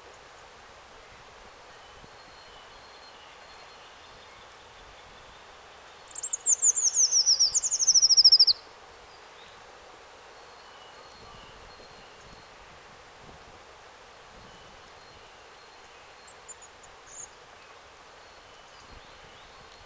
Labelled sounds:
Eurasian Treecreeper (Certhia familiaris)
- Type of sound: song